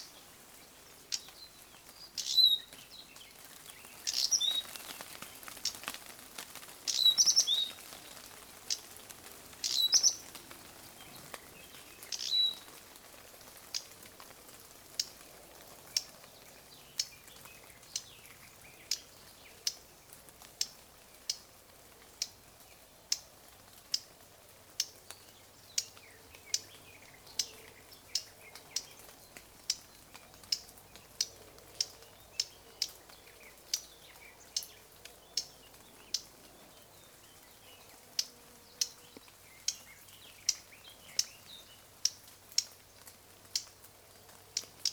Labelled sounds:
Blyth's Reed Warbler (Acrocephalus dumetorum)
- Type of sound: alarm call